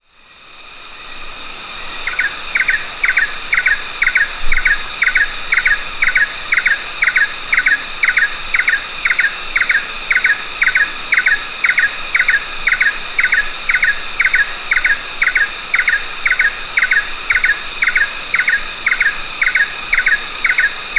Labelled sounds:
Blue-eared Barbet (Psilopogon duvaucelii)
- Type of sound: song
- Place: Ban Krang, Kaengkrachan NP, Thailand
- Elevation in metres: 320
- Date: 2014-04-03 14:00